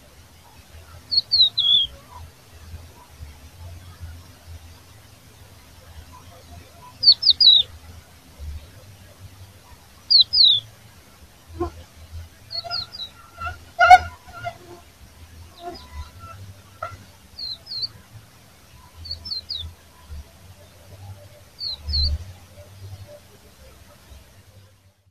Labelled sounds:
Crested Lark (Galerida cristata)
- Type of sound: call